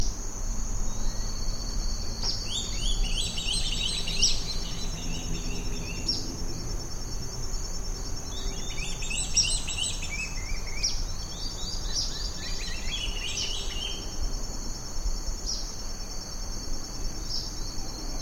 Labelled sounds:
Swallow-tailed Kite (Elanoides forficatus)
- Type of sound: calls-contact notes-song
- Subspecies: yetapa
- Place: Buenaventura Reserve, El Oro, Ecuador
- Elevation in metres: 1150
- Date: 2012-05-27 15:00
- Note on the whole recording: 15 individuals roosting